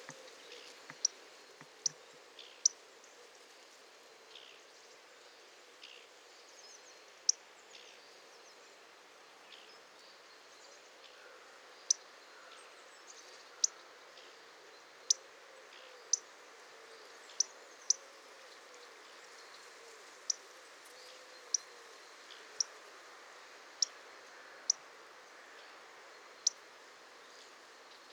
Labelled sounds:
Common Grasshopper Warbler (Locustella naevia)